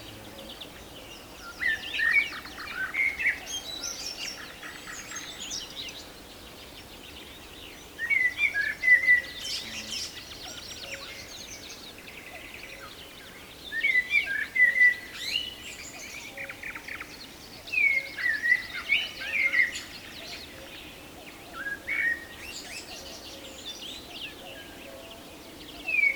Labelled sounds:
Common Blackbird (Turdus merula)
- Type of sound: song